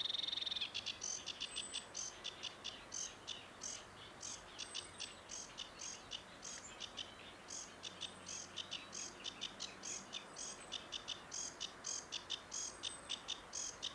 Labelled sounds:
Sedge Warbler (Acrocephalus schoenobaenus)
- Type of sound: song